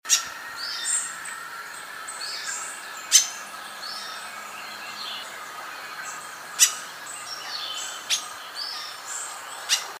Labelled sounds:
Rufous-cheeked Tanager (Tangara rufigenis)
- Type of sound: call
- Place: Henri Pittier NP, Aragua, Venezuela
- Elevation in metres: 1100
- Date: 2009-02-27